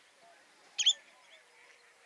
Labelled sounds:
Spotted Redshank (Tringa erythropus)
- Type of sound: call
- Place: Dongtan Nature Reserve, Chongming Island, Shanghai, China
- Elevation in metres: 0
- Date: 2023-11-27 06:25